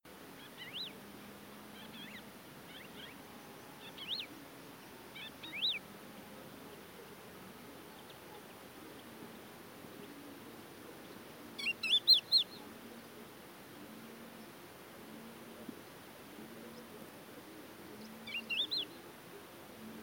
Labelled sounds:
Crested Lark (Galerida cristata)
- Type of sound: call
- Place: Tierra de Trujillo (near La Aldea del Obispo), Cáceres, Extremadura, Spain
- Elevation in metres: 400
- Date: 2019-01-13 8:45